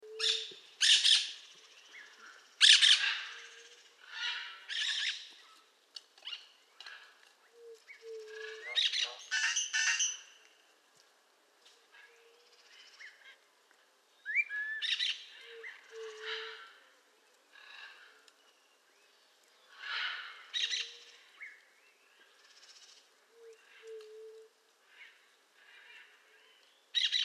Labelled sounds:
Orange-fronted Parakeet (Eupsittula canicularis)
- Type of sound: call
- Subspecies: clarae
- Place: Panuco Road, Sinaloa, Mexico
- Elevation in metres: 600
- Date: 2019-04-19 09:06
- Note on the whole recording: calls after 0:50 in flight